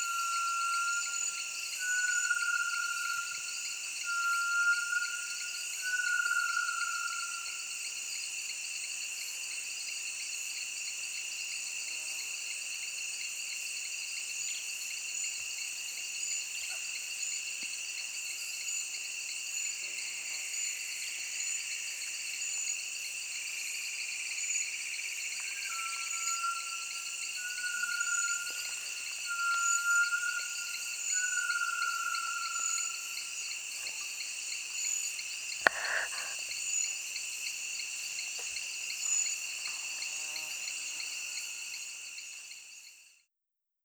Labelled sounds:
Great Tinamou (Tinamus major)
- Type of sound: song